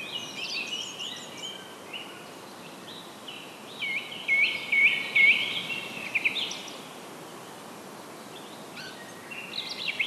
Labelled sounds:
Song Thrush (Turdus philomelos)
- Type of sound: song